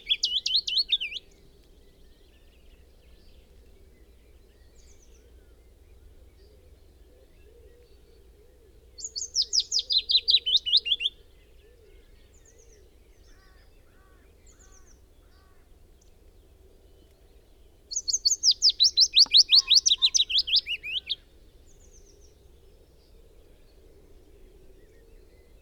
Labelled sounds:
Willow Warbler (Phylloscopus trochilus)
- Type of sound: song